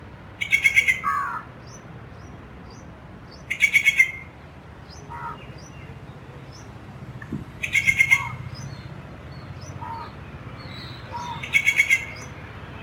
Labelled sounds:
Rufous Treepie (Dendrocitta vagabunda)
- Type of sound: alarm call, call
- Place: New Delhi, South East Delhi, Delhi, India
- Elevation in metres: 220
- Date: 2017-03-12 07:00
- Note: Observed making call/song. Just in tree off from balcony so could have been alarm. Video available. Some noise reduction